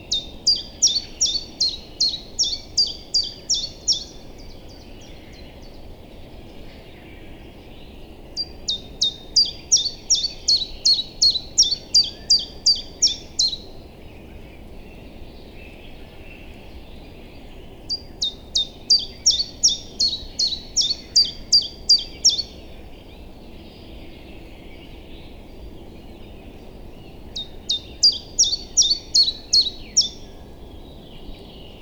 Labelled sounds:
Common Chiffchaff (Phylloscopus collybita)
- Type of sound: song